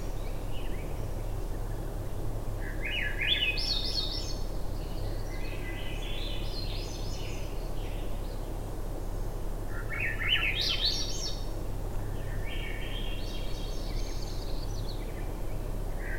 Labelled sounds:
Swainson's Thrush (Catharus ustulatus)
- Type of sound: song